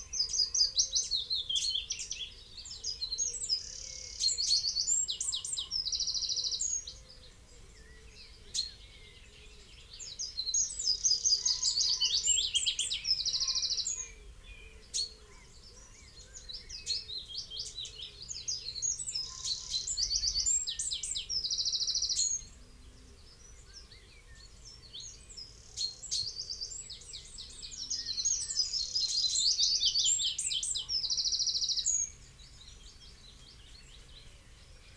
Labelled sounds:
Willow Warbler (Phylloscopus trochilus)